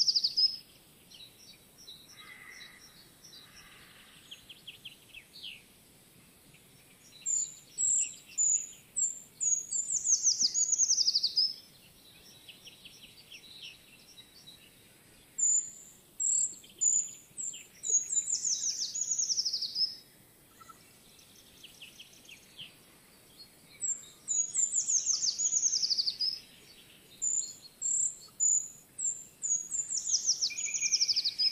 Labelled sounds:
Eurasian Treecreeper (Certhia familiaris)
- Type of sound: song